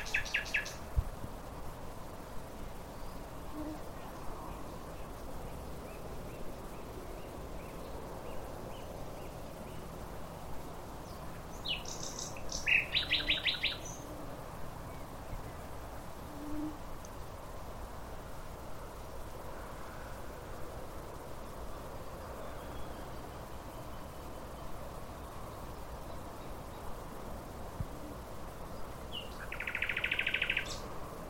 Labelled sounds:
Common Nightingale (Luscinia megarhynchos)
- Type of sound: song